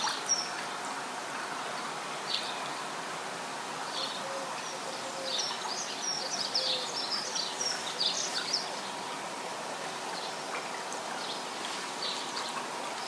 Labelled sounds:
Dunnock (Prunella modularis)
- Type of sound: song